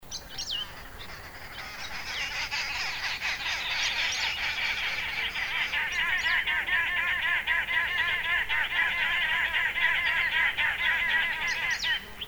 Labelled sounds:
Arrow-marked Babbler (Turdoides jardineii)
- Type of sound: call
- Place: Mahove Tent Camp, Gonarezhou National Park, Zimbabwe
- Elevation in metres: 170
- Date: 2016-06-28 16:30
- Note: Family party of Arrow-marked Babblers calling while feeding in mopane woodland with Ring-necked Doves calling continuously in the background and a Kurrichane Thrush giving the occasional high-pitched call